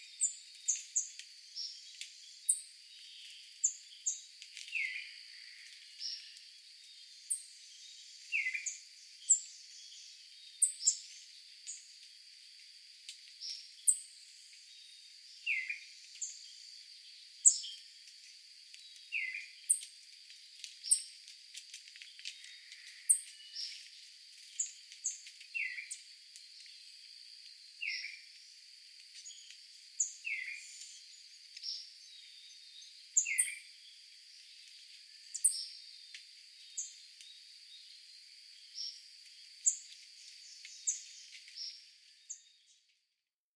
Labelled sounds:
Blue-winged Mountain Tanager (Anisognathus somptuosus)
- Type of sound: call
- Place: Mindo, Pichincha, Ecuador
- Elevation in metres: 1200
- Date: 2015-02-03 10:30
- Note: contact calls of group of 4 birds